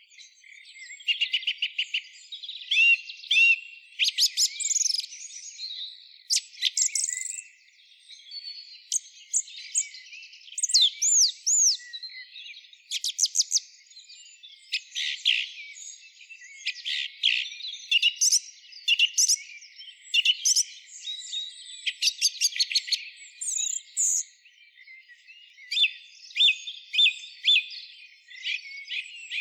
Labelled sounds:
Song Thrush (Turdus philomelos)
- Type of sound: song